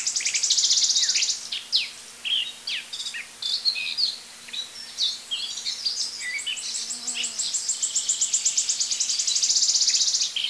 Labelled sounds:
Eurasian Blackcap (Sylvia atricapilla)
- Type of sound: song